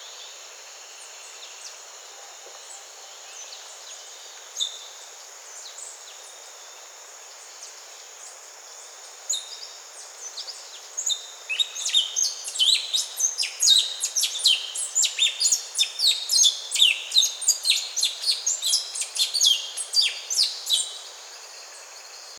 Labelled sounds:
Orange-throated Tanager (Wetmorethraupis sterrhopteron)
- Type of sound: song